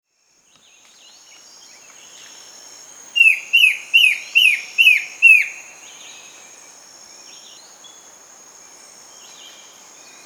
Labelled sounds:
Black-headed Antbird (Percnostola rufifrons)
- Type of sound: song
- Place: Roura, Montagne Maripa, French Guiana
- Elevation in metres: 20
- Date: 2010-07-13